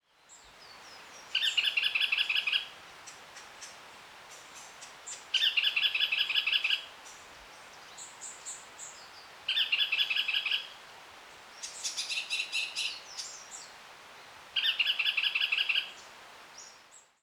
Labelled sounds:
White-eyed Foliage-gleaner (Automolus leucophthalmus)
- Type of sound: call
- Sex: male
- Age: adult
- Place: Miracatu, São Paulo, Brazil
- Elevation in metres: 440
- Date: 2023-06-10 14:00